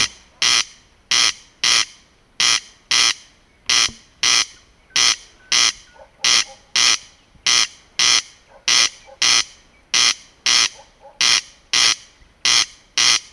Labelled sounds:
Corn Crake (Crex crex)
- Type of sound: song
- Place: Gmina Białowieża (near Białowieża), hajnowski, podlaskie, Poland
- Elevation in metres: 160
- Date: 2019-05-27 23:00
- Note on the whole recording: The recording was made from a distance of about 2.5 m. The same bird as in the XC477482